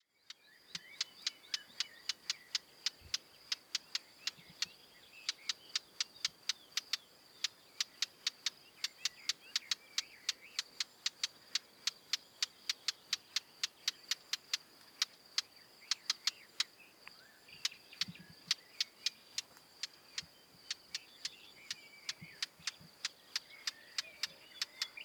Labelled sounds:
Western Subalpine Warbler (Curruca iberiae)
- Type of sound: alarm call
- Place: La Palud-sur-Verdon, Alpes-de-Haute-Provence, Provence-Alpes-Côte d'Azur, France
- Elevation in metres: 900
- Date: 2015-05-25 08:30